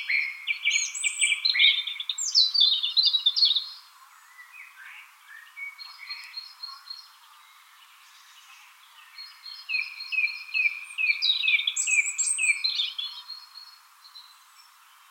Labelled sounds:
Song Thrush (Turdus philomelos)
- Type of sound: song